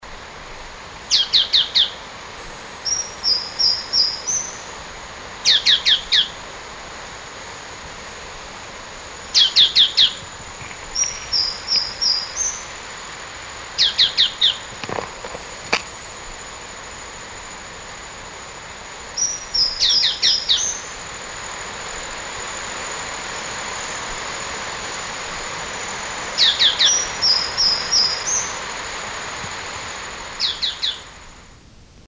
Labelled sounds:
Choco Tapaculo (Scytalopus chocoensis)
- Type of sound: call
- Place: Esmeraldas: El Placer, Ecuador
- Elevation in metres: 670
- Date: 1984-07-08